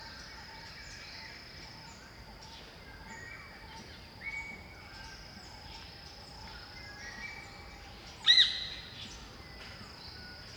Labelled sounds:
Rose-ringed Parakeet (Psittacula krameri)
- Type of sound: call